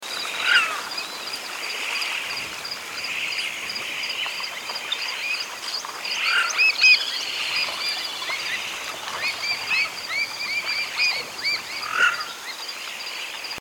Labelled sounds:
Southern Pochard (Netta erythrophthalma)
- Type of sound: call
- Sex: male
- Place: Arusha National Park, Small Momela Lake, Arumeru, Arusha Region, Tanzania
- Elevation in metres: 1400
- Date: 2017-11-09 07:37